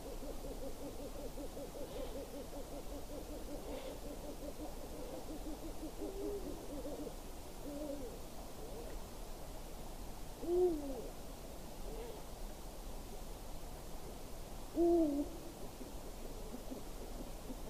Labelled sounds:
Eurasian Eagle-Owl (Bubo bubo)